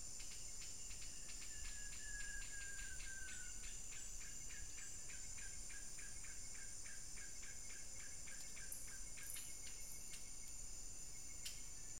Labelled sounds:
Red-tailed Bristlebill (Bleda syndactylus)